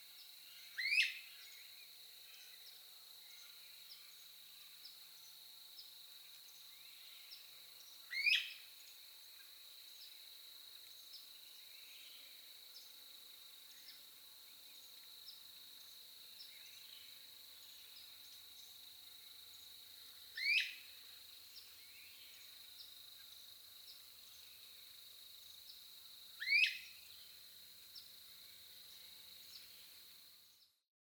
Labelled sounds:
Great Crested Flycatcher (Myiarchus crinitus)
- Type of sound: call